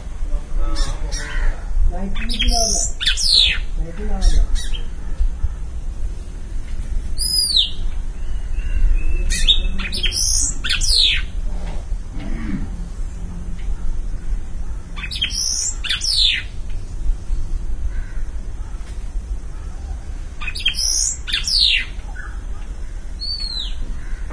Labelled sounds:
Jerdon's Leafbird (Chloropsis jerdoni)
- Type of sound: call